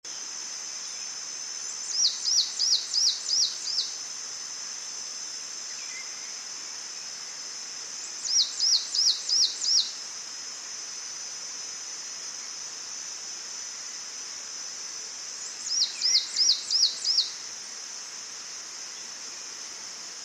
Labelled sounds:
Cabanis's Bunting (Emberiza cabanisi)
- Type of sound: song
- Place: Dzalamyama, near Forest Lodge, Central Region, Malawi
- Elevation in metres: 1200
- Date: 2019-11-08 07:30
- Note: In miombo woodland